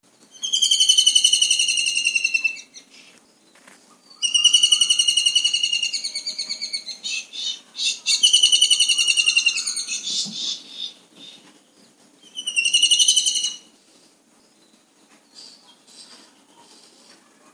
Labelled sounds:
White-throated Kingfisher (Halcyon smyrnensis)
- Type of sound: call
- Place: Dankuni, Hooghly, West Bengal, India
- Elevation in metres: 10
- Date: 2020-04-22 08:30